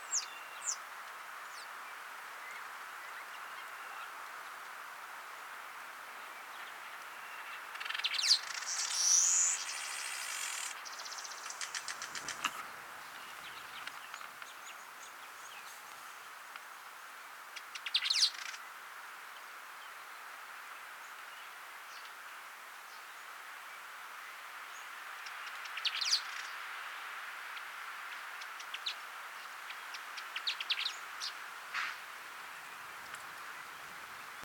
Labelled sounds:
Southern Masked Weaver (Ploceus velatus)